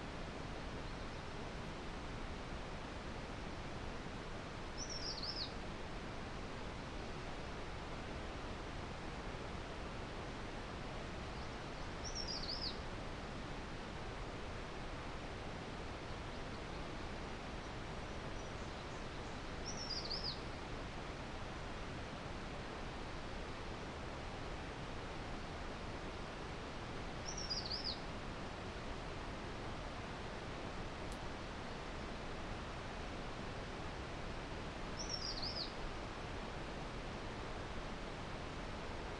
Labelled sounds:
Chestnut-headed Tesia (Cettia castaneocoronata)
- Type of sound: song